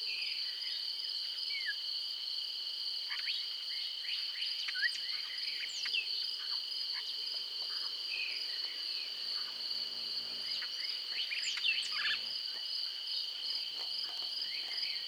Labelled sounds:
Hooded Oriole (Icterus cucullatus)